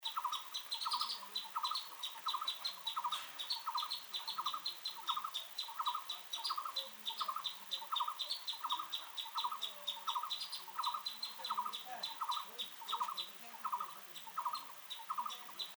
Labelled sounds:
Blue-throated Barbet (Psilopogon asiaticus)
- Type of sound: call
- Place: Yingjiang, Hornbill Valley, Yunnan Sheng, China
- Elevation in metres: 700
- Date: 2017-01-02 15:12